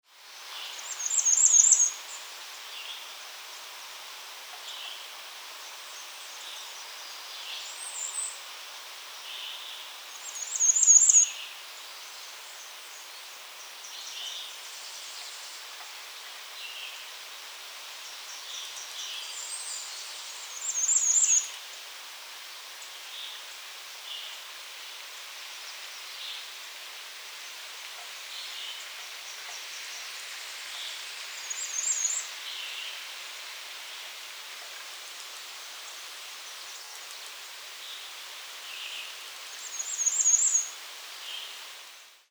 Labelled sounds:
Bay-breasted Warbler (Setophaga castanea)
- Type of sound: song
- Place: Lac-au-Brochet, La Haute-Côte-Nord, Québec, Canada
- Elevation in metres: 260
- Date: 2018-06-02 09:04